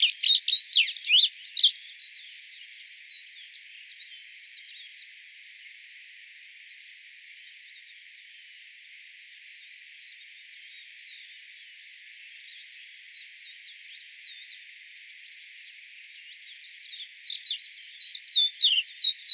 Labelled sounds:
Crested Lark (Galerida cristata)
- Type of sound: song